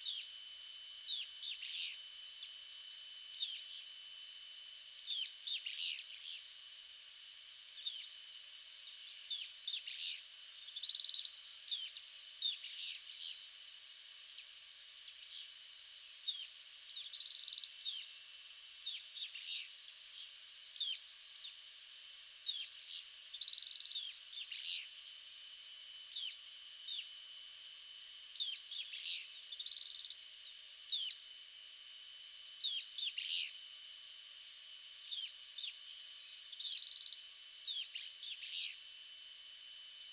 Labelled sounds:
Social Flycatcher (Myiozetetes similis)
- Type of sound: dawn song